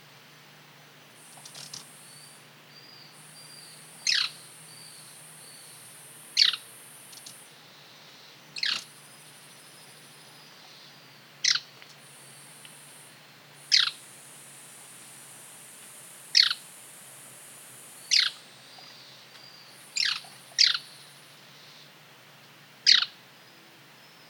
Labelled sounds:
White-bearded Manakin (Manacus manacus)
- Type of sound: call